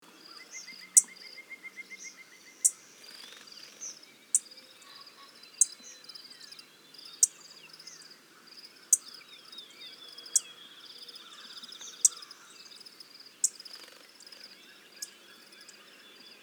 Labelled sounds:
Field Sparrow (Spizella pusilla)
- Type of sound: call
- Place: Afton State Park, Washington County, Minnesota, United States
- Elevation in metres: 240
- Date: 2016-06-05 6:12
- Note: Calls from a pair of birds in a small stand of trees along a prairie trail. Clear and cool morning